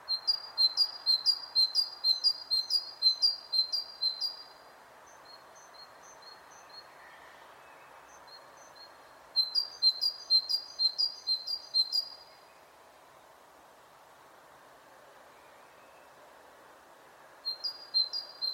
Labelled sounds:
Great Tit (Parus major)
- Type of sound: song